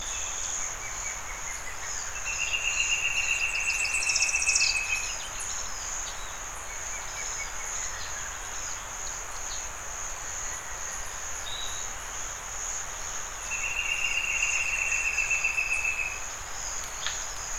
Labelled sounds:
Western Fire-eye (Pyriglena maura)
- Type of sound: song
- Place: Manu Andean Slope, Cuzco, Peru
- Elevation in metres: 1000
- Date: 1995-06-27 10:00
- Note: ID certainty 100%. (Archiv. tape 30 side B track 14 seq. A)